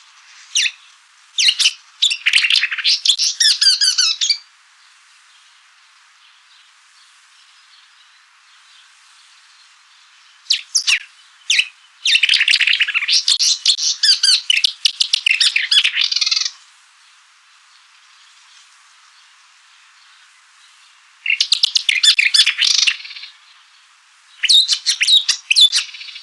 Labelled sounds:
Marsh Warbler (Acrocephalus palustris)
- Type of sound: song